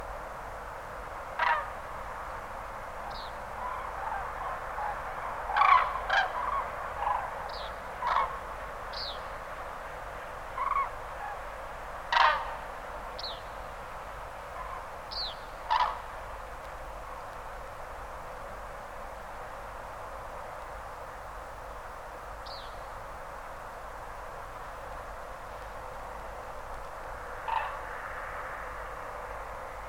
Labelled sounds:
Common Crane (Grus grus)
- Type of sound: nocturnal flight call
- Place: Arrondissement d'Orléans (near Chécy), Loiret, Centre-Val de Loire, France
- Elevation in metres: 110
- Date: 2023-03-09 01:00